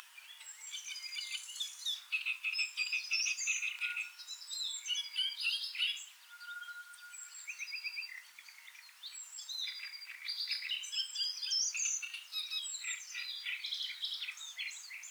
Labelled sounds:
Short-toed Treecreeper (Certhia brachydactyla)
- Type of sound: song
- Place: Insel Ziegenwerder, Frankfurt (Oder), Germany
- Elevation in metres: 30
- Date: 2023-04-27 09:38